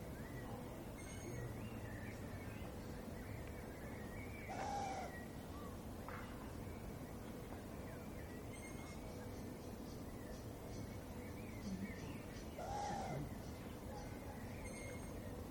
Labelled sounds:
Long-eared Owl (Asio otus)